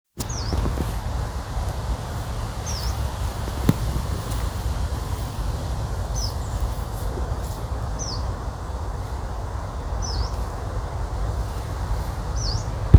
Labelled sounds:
Yellow-browed Warbler (Phylloscopus inornatus)
- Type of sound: call
- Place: Utterslev Mose (near København), Copenhagen Municipality, Capital Region of Denmark, Denmark
- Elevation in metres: 20
- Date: 2022-10-05 14:01
- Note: Recorded with mobile phone. The bird was heard calling frequently, but sometimes with longer pauses, in a dense shrub. It was seen very briefly a few times during the two hours I was at the location